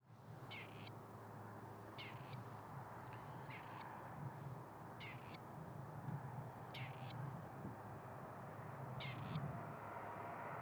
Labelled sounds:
Grey Partridge (Perdix perdix)
- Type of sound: song
- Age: adult
- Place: Ludwigsburg (near Markgröningen), Stuttgart, Baden-Württemberg, Germany
- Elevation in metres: 300
- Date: 2023-03-03 18:37
- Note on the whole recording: Schönbühlhof: Feldflur 1 Re-BW-238 / SNW_22 (MsB-Re). Recording set Monitoring seltener Brutvögel - Rebhuhn Perdix perdix